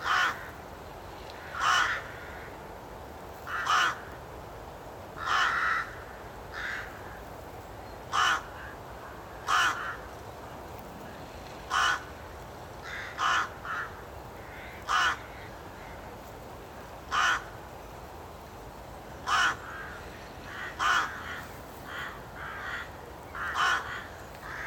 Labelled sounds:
Rook (Corvus frugilegus)
- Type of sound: call